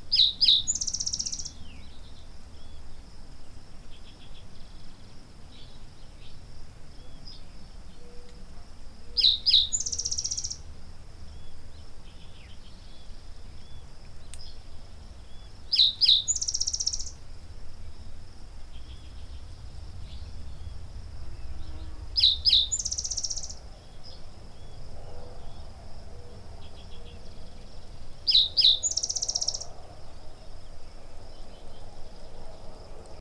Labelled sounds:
Spotted Towhee (Pipilo maculatus)
- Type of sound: song